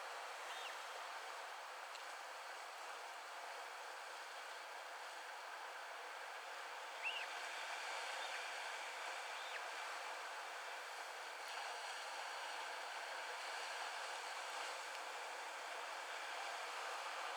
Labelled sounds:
Elliot's Storm Petrel (Oceanites gracilis)